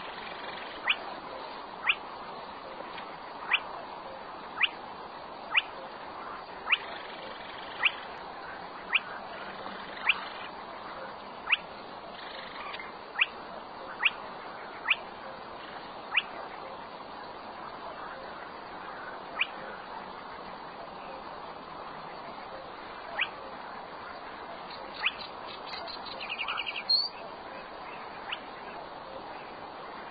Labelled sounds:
Spotted Crake (Porzana porzana)
- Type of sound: song
- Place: Marcey-les-Grèves, Manche, Normandie, France
- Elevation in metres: 10
- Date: 2015-05-14 22:00
- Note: Mâle chanteur en fin de journée, à faible distance, au marais du Vergon (Vains-Marcey)